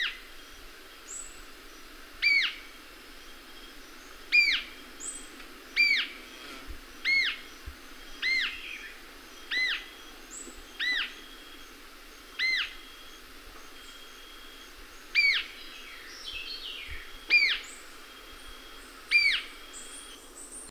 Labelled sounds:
Paradise Jacamar (Galbula dea)
- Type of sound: call